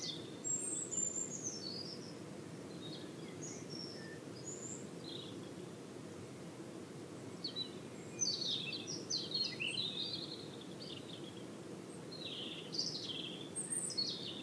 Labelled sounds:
European Robin (Erithacus rubecula)